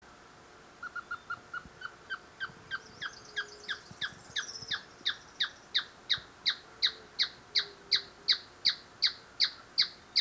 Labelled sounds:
Planalto Tapaculo (Scytalopus pachecoi)
- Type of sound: song
- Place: Cerro das Almas - Capão do Leão, Rio Grande do Sul, Brazil
- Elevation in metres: 200
- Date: 2008-10-06 08:55